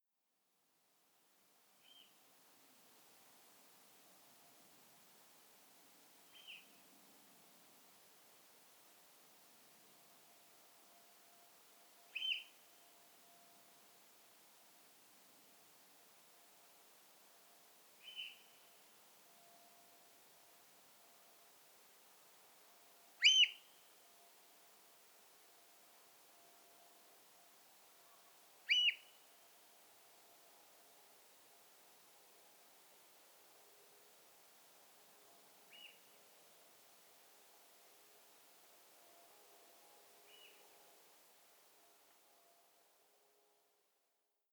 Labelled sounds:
Eurasian Oystercatcher (Haematopus ostralegus)
- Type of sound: flight call
- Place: Arnhem, Arnhem, Gelderland, Netherlands
- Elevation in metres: 10
- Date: 2017-03-31 02:20